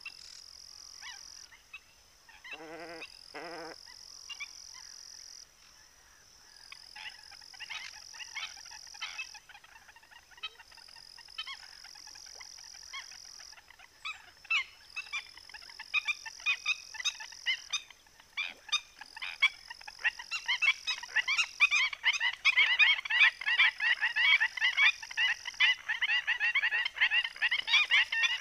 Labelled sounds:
Black-winged Stilt (Himantopus himantopus)